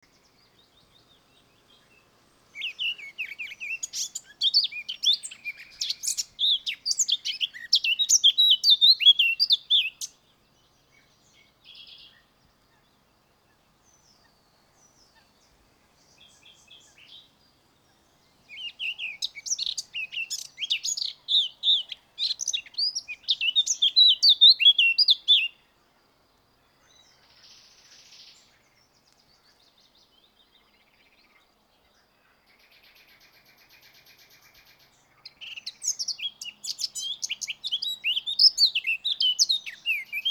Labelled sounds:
Eurasian Blackcap (Sylvia atricapilla)
- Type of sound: song
- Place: Marcilly-en-Gault, Loir-et-Cher, Centre, France
- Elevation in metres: 110
- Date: 1993-05-22 15:00